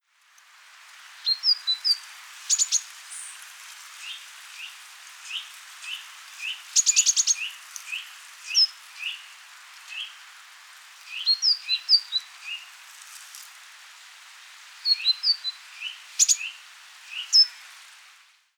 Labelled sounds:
Great Tit (Parus major)
- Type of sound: call
- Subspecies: major
- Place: Ballan-Miré, Indre-et-Loire, Centre, France
- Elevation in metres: 90
- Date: 2014-12-28 10:00
- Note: High pass filtering